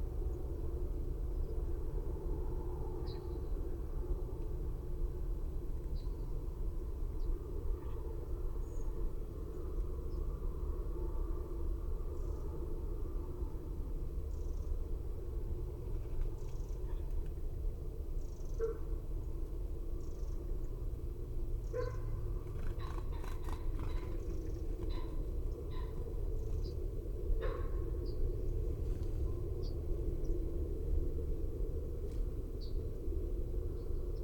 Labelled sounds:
Dunnock (Prunella modularis)
- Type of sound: call